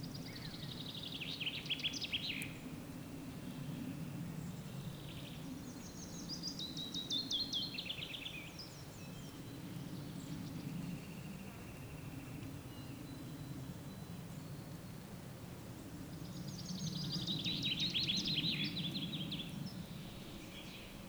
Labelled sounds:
Willow Warbler (Phylloscopus trochilus)
- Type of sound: song